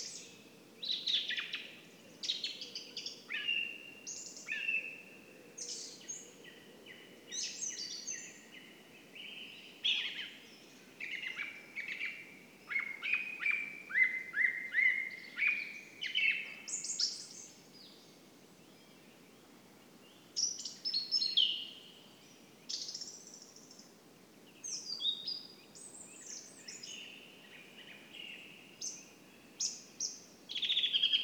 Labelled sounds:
Song Thrush (Turdus philomelos)
- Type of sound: song